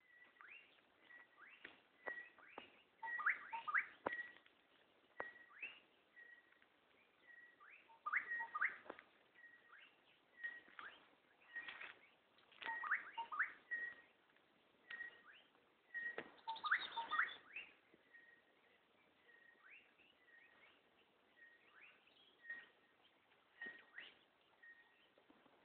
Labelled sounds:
Gorgeous Bushshrike (Telophorus viridis)
- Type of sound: call, song
- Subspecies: quadricolor
- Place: Mbombela (near Nelspruit), Ehlanzeni, Mpumalanga, South Africa
- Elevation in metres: 750
- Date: 2013-09-22 09:00